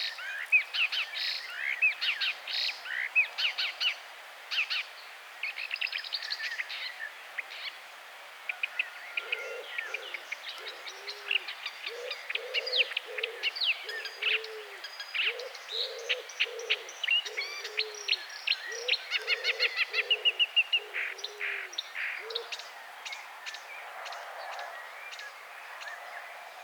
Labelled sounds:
Marsh Warbler (Acrocephalus palustris)
- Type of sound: song